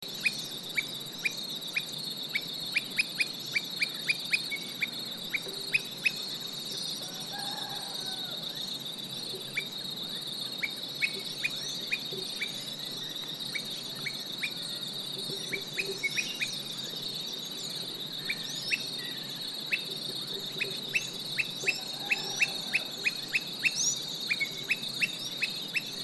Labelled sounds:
Brown-crested Flycatcher (Myiarchus tyrannulus)
- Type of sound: call, song
- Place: Sapucaieira- Eunápolis, Bahia, Brazil
- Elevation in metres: 160
- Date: 2014-09-21 06:30
- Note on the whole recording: FCF01310 - Fonoteca Casa da Floresta